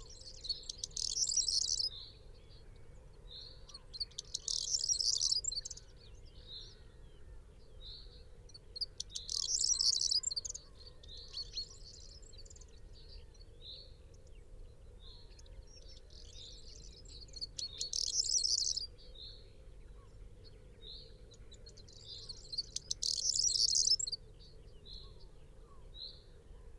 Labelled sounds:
Corn Bunting (Emberiza calandra)
- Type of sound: song